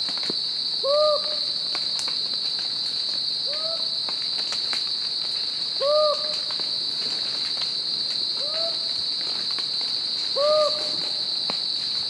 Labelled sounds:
Little Sumba Hawk-Owl (Ninox sumbaensis)